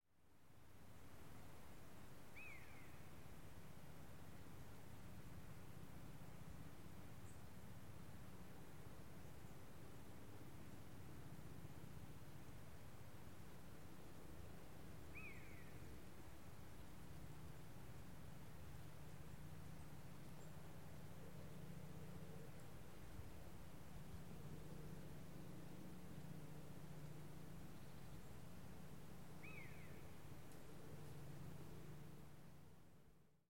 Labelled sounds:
Common Buzzard (Buteo buteo)
- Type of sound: flight call
- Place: Arrondissement de Montbrison (near Saint-Just-Saint-Rambert), Loire, Auvergne-Rhône-Alpes, France
- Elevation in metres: 500
- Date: 2021-11-20 13:37
- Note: Recorded with a Zoom H4n and its windscreen. 2 common buzzards flying together, friendly. Seems that there is only one individual calling